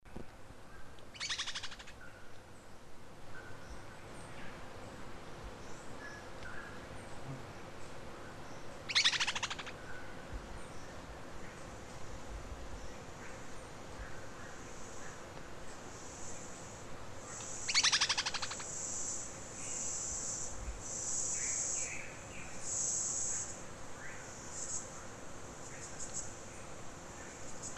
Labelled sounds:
White-shouldered Fire-eye (Pyriglena leucoptera)
- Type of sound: call
- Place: Reserva Ecológica de Guapiaçu, RJ, Brazil
- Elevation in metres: 200
- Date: 2006-08-23 10:10
- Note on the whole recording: altitude is approx